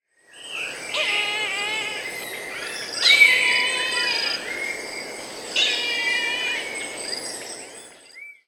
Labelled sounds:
Brahminy Kite (Haliastur indus)
- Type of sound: call
- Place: Ko Tarutao, Tarutao National Marine Park, Thailand
- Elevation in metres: 20
- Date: 2016-04-17 17:30